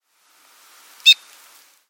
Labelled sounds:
Two-barred Crossbill (Loxia leucoptera)
- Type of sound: call
- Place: Træna, Norway
- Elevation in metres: 0
- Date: 2017-09-14 13:00
- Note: trumpet call